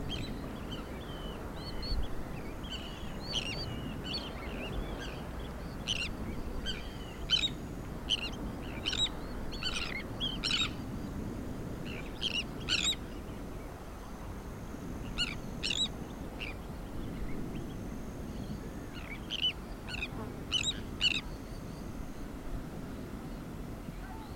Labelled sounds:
Sandwich Tern (Thalasseus sandvicensis)
- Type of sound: flight call
- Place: Batumi, Adjara, Georgia
- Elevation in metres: 0
- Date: 2011-09-29 09:36